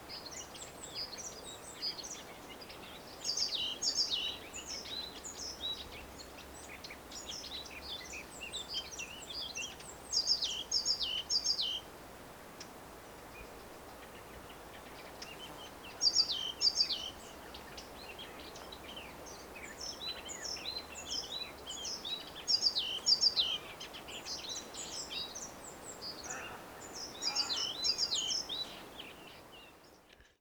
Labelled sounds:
African Blue Tit (Cyanistes teneriffae)
- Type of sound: song